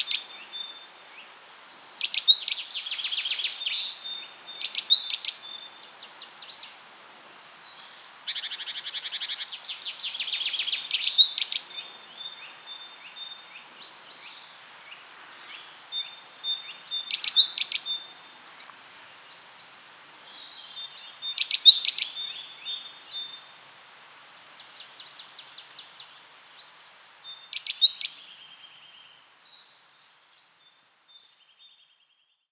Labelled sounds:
Great Tit (Parus major)